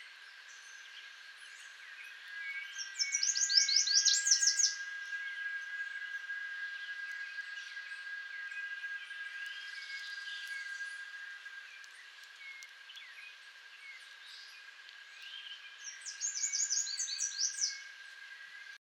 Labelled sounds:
Chestnut-capped Warbler (Basileuterus delattrii)
- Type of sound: song